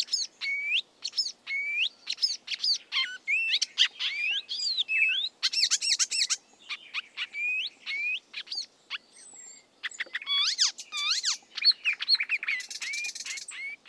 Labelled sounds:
Icterine Warbler (Hippolais icterina)
- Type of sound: song